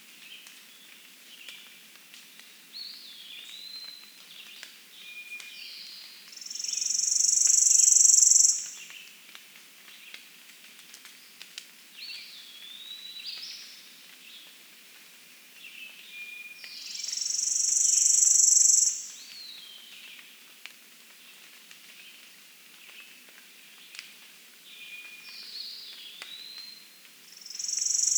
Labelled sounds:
Worm-eating Warbler (Helmitheros vermivorum)
- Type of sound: song